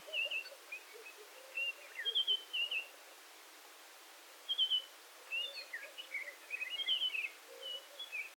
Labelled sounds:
White-browed Scrub Robin (Cercotrichas leucophrys)
- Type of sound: song
- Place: City of Matlosana (near Klerksdorp), Southern DC, North West, South Africa
- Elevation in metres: 1400
- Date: 2021-07-18 07:00